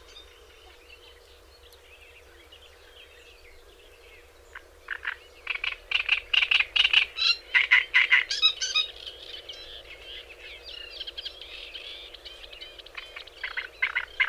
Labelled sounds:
Great Reed Warbler (Acrocephalus arundinaceus)
- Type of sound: song